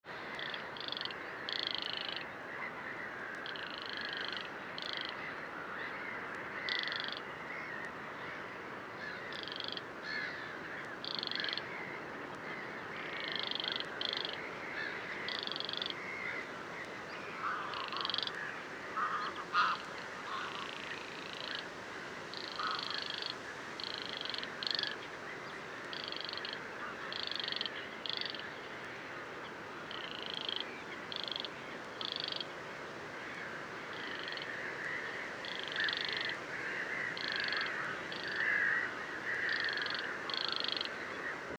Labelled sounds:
Baillon's Crake (Zapornia pusilla)
- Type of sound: song
- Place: Oset, Örebro, Sweden
- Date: 2011-06-23 00:27